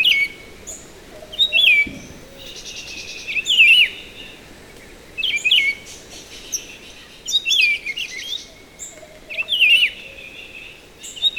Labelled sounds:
Buff-throated Saltator (Saltator maximus)